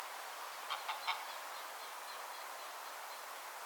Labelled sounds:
Greylag Goose (Anser anser)
- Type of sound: nocturnal flight call
- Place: Bremerhaven, Bremen, Germany
- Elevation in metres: 10
- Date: 2020-11-08 05:00
- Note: Including wing beats